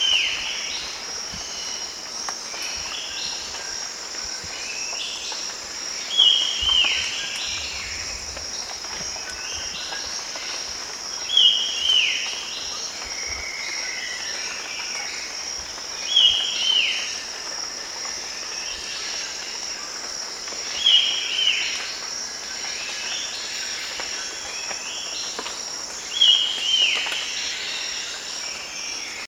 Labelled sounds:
Ringed Antpipit (Corythopis torquatus)
- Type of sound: song